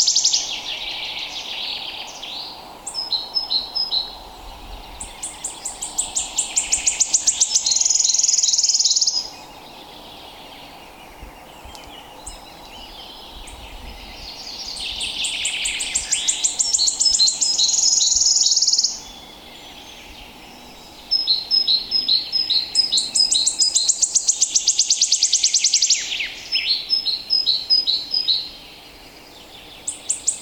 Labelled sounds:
Wood Warbler (Phylloscopus sibilatrix)
- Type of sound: song